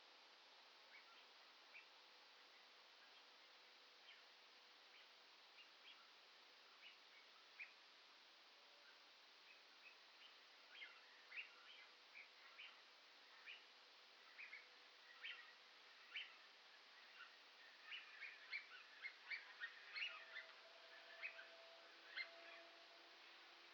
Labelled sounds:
Eurasian Wigeon (Mareca penelope)
- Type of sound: nocturnal flight call
- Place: Nijmegen, Nijmegen, Gelderland, Netherlands
- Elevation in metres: 30
- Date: 2021-03-22 03:36